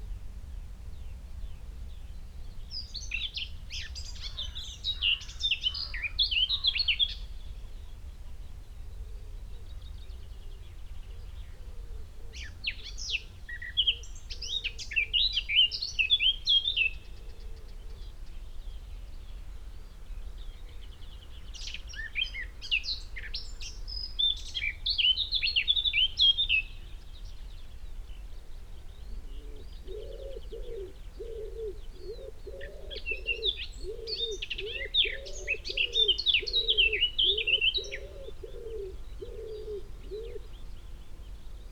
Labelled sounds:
Eurasian Blackcap (Sylvia atricapilla)
- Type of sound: song